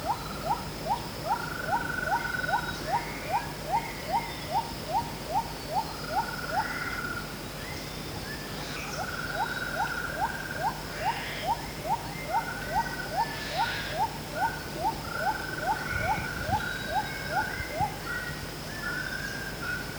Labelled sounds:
Little Cuckoo-Dove (Macropygia ruficeps)
- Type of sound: song
- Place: Sabah (near Ranau), Bahagian Pantai Barat, Sabah, Malaysia
- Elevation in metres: 1600
- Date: 1982-11-09 16:00
- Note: One at forest edge along Powerstation Road